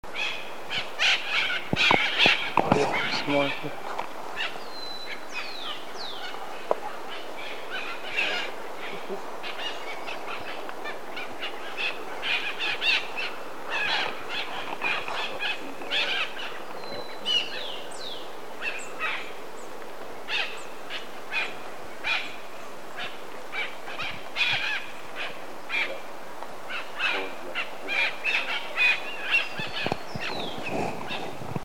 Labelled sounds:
Golden-plumed Parakeet (Leptosittaca branickii)
- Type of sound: call
- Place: R. N. Rio Blanco, Caldas, Colombia
- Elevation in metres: 2500